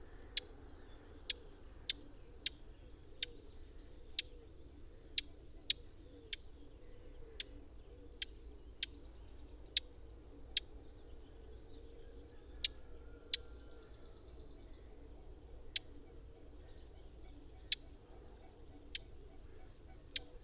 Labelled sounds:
Lesser Whitethroat (Curruca curruca)
- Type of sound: call